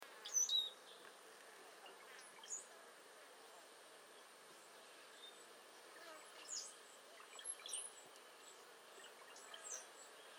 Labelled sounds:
Brown-headed Cowbird (Molothrus ater)
- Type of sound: call, song
- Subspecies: artemisiae
- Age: adult
- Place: San Bernardino National Wildlife Refuge, Cochise County, Arizona, United States
- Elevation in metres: 1100
- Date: 2020-05-09 12:32
- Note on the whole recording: gurgle songs with squeaks from a small flock in a tree in a foraging, not prospecting, location